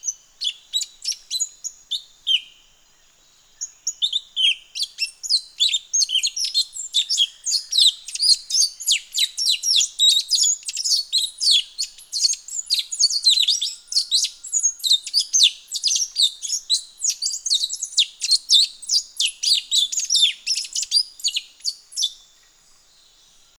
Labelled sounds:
Orange-throated Tanager (Wetmorethraupis sterrhopteron)